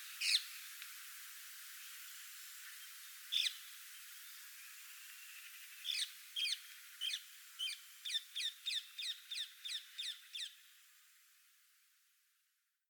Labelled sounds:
Rose-ringed Parakeet (Psittacula krameri)
- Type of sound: call